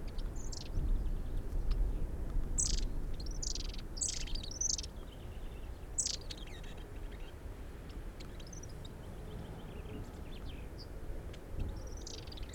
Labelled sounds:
Long-tailed Tit (Aegithalos caudatus)
- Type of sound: call